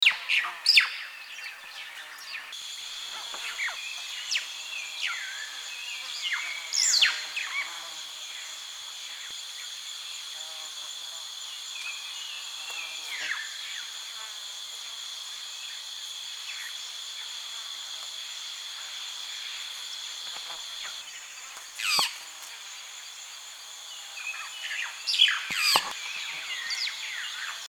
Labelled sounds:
Meves's Starling (Lamprotornis mevesii)
- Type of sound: call
- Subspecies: mevesii
- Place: Liwonde NP southern area, Machinga, Southern Region, Malawi
- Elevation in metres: 480
- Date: 2015-12-05 07:33